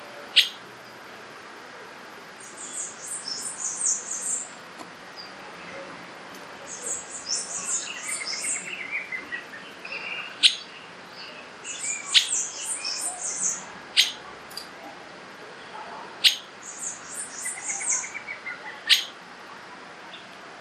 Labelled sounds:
Streaked Flycatcher (Myiodynastes maculatus)
- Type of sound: song
- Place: Caldas Novas-Goiás: Pousada Jardim das Primaveras, Brazil
- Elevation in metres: 700
- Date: 2022-08-26 10:54